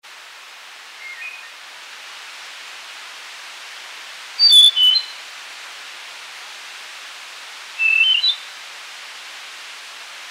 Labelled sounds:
Slaty-backed Nightingale-Thrush (Catharus fuscater)
- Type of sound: song
- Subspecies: hellmayri
- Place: Sevegre Lodge, San Gerardo de Dota, Costa Rica
- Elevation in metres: 1200
- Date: 2012-06-28
- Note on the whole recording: next to one of the creeks at the lodge, filtered for water noise